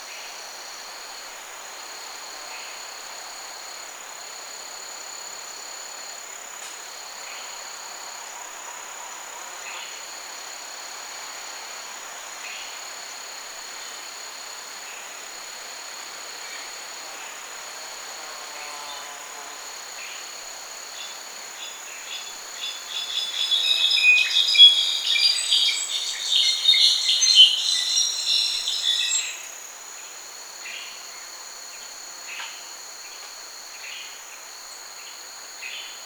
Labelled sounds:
Brown-backed Solitaire (Myadestes occidentalis)
- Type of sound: song